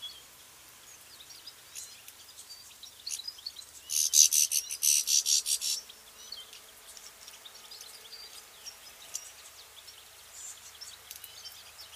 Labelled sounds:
European Goldfinch (Carduelis carduelis)